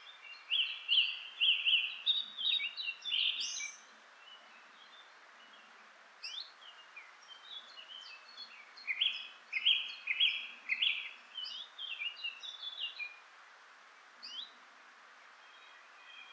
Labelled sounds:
Song Thrush (Turdus philomelos)
- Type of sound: song